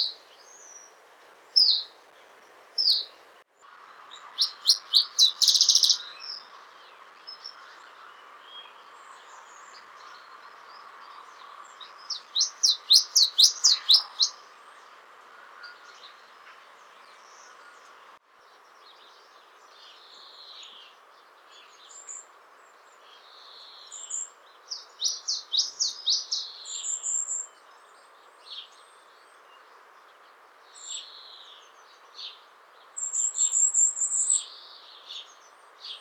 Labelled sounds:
Iberian Chiffchaff (Phylloscopus ibericus)